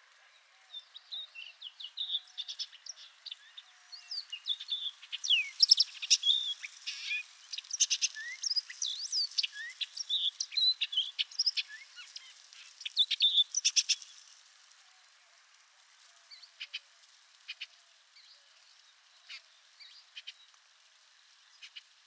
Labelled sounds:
Orchard Oriole (Icterus spurius)
- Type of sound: song